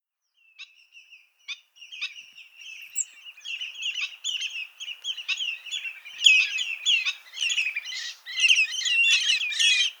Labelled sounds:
Common Redshank (Tringa totanus)
- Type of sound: call
- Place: Caio, Cacheu, Guinea-Bissau
- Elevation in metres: 0
- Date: 2020-01-18 08:06